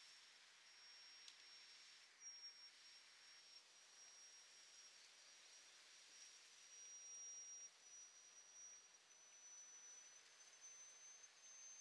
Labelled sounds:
Yellow-bellied Bush Warbler (Horornis acanthizoides)
- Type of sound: song
- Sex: male
- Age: adult
- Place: 神农谷, Hubei Province Shen Nongjia NR, China
- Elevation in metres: 2800
- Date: 2023-05-13 08:57